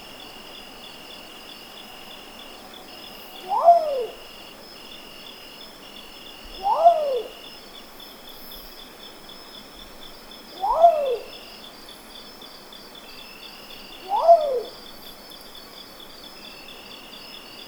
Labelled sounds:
Long-tailed Potoo (Nyctibius aethereus)
- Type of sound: canto